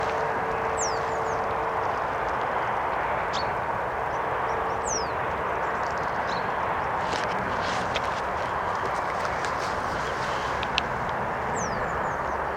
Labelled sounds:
Common Reed Bunting (Emberiza schoeniclus)
- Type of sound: call
- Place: Les Molières, Essonne, Île-de-France, France
- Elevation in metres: 170
- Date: 2019-11-16 16:30
- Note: Coming to a halt, migrant bird